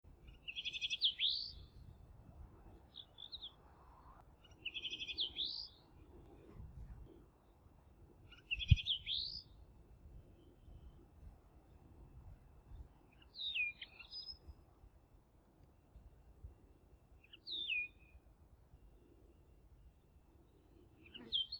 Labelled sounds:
Common Linnet (Linaria cannabina)
- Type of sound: song
- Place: Cerveno, Provincia di Brescia, Lombardia, Italy
- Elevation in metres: 1850
- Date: 2019-05-31 12:00